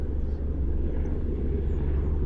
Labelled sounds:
Rustic Bunting (Emberiza rustica)
- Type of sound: flight call
- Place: Nabben, Skanör-Falsterbo, Vellinge Municipality, Skåne County, Sweden
- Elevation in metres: 0
- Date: 2023-10-02 09:50
- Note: Bird not seen at occasion of the fly-over. 1 hour later a rustic bunting was found calling on the ground before taking off with reed buntings, this was probably the same bird